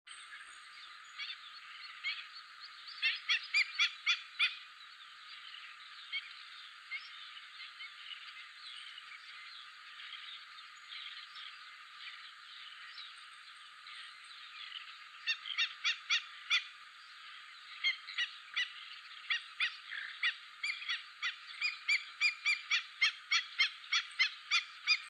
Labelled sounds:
Black-winged Stilt (Himantopus himantopus)
- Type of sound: begging call, call
- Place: brazo del este, sevilla, andalucía, Spain
- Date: 2015-08-01